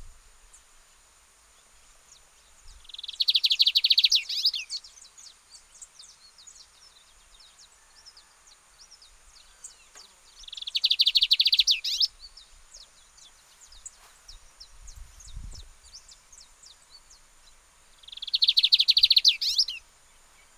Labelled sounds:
Lined Seedeater (Sporophila lineola)
- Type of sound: song